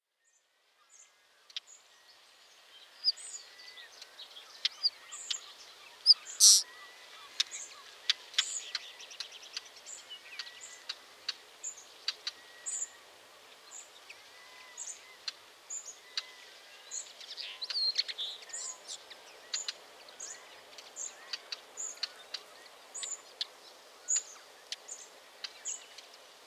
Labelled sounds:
Northern Wheatear (Oenanthe oenanthe)
- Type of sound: alarm call, begging call, call
- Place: De Tuintjes (near De Cocksdorp), Texel, Noord-Holland, Netherlands
- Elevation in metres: 0
- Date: 2023-06-03 8:22